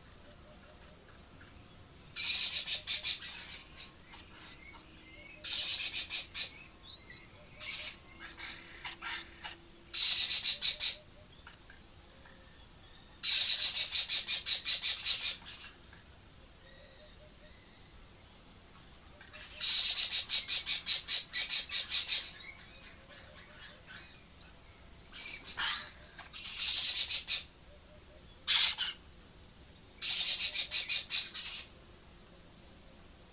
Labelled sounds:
Lesser Kestrel (Falco naumanni)